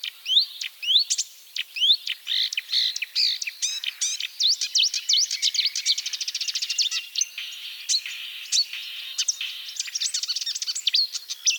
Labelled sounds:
Marsh Warbler (Acrocephalus palustris)
- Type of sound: song